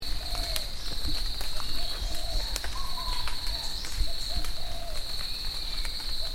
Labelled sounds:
Spotted Dove (Spilopelia chinensis)
- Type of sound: song
- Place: Small forest fragment near to the camp of Laos university, tropical forestry excursion 2018 Vientiane Prefecture, Laos
- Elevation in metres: 220
- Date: 2018-11-05 07:30
- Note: Several individuals heard in this rural landscape. Recording distance was 15 meters